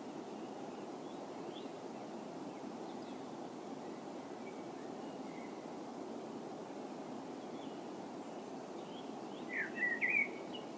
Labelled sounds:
Common Blackbird (Turdus merula)
- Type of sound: song